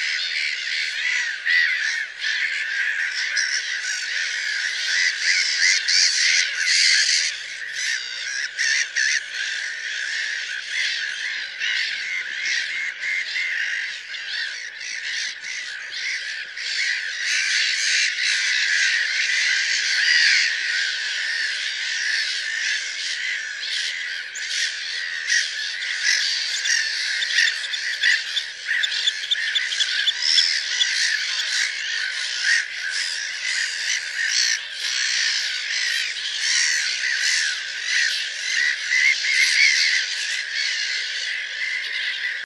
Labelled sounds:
Black-headed Gull (Chroicocephalus ridibundus)
- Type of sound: call